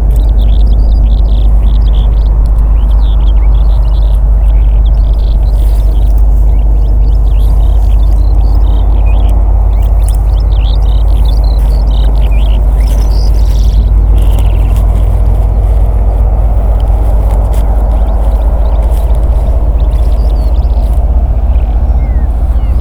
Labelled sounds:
Calandra Lark (Melanocorypha calandra)
- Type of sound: song